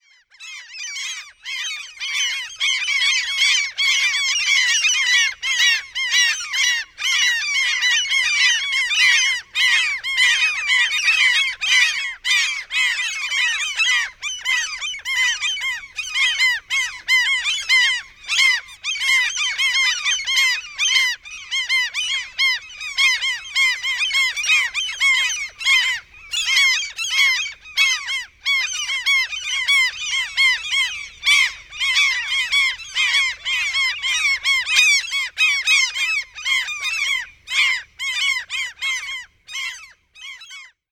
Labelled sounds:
Common Gull (Larus canus)
- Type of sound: alarm call
- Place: Frosta, Nord-Trøndelag, Norway
- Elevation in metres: 0
- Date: 2015-07-24 13:00